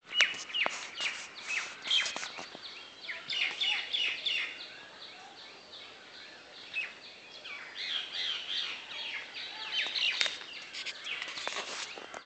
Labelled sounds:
Common Myna (Acridotheres tristis)
- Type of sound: call
- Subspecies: tristis
- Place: Mumbai, Mumbai Suburban, Maharashtra, India
- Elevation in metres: 40
- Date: 2016-03-26 07:30